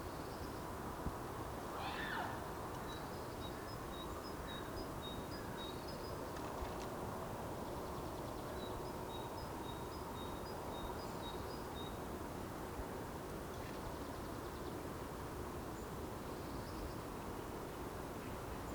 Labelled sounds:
Mute Swan (Cygnus olor)
- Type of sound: call